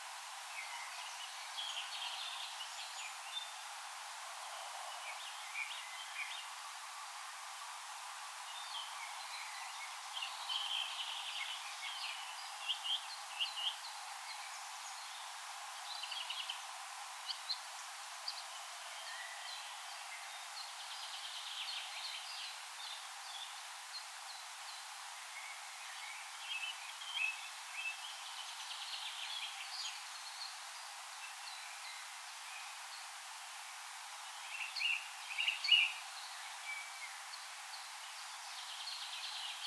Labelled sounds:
Eurasian Blackcap (Sylvia atricapilla)
- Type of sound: song